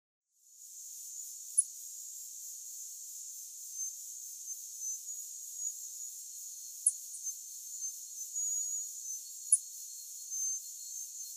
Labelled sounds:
Blue-necked Tanager (Stilpnia cyanicollis)
- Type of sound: call
- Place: Reserva Entreaguas, Coello - Cocora, Ibagué, Tolima, Colombia
- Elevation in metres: 1200
- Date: 2017-07-13 10:03